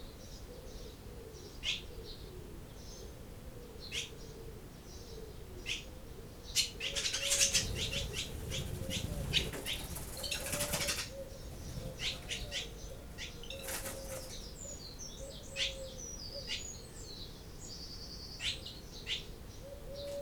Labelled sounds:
Barn Swallow (Hirundo rustica)